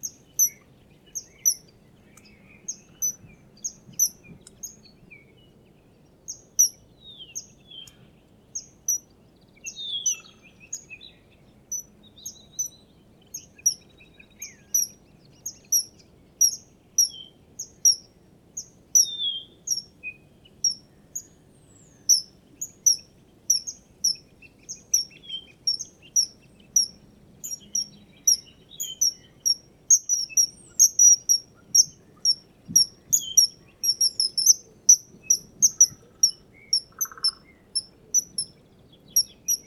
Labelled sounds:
Common Kingfisher (Alcedo atthis)